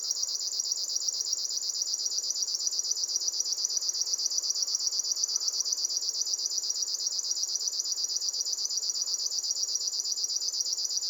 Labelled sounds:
River Warbler (Locustella fluviatilis)
- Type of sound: song